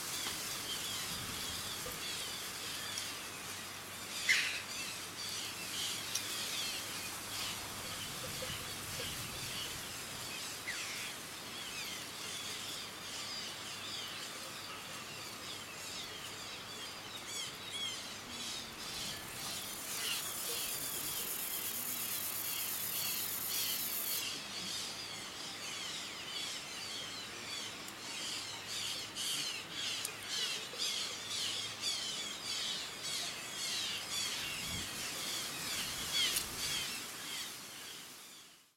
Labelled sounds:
Red-billed Chough (Pyrrhocorax pyrrhocorax)